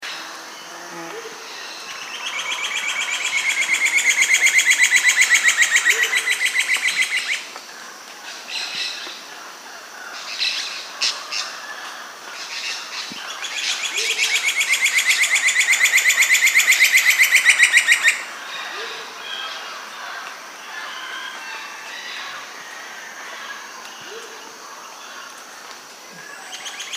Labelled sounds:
Hoffmanns's Woodcreeper (Dendrocolaptes hoffmannsi)
- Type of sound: song
- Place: Jaci-Paraná, Porto Velho, Rondônia, Brazil
- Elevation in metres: 120
- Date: 2012-09-23 07:37
- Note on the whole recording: Edge of terra firme forest with lots of Cecropia sp